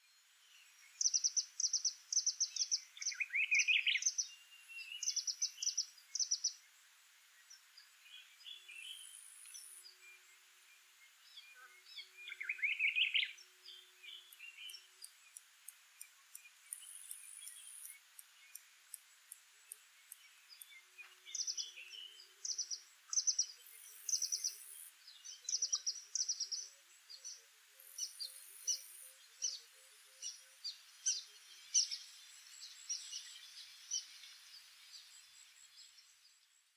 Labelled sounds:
Orange-cheeked Waxbill (Estrilda melpoda)
- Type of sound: call
- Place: Plateau NE of Coyah, Guinea
- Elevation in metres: 260
- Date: 2016-09-03 13:30
- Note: Two or three birds calling from a tree in secondary growth. Probably also African Thrush singing in background